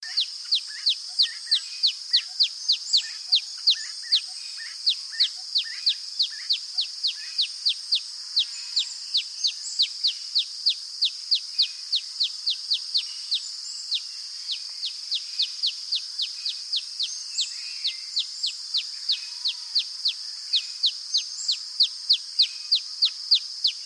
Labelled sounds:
Whiskered Flowerpecker (Dicaeum proprium)
- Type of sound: call
- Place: Davao City, Davao del Sur, Davao Region, Philippines
- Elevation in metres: 800
- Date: 2016-03-27 07:30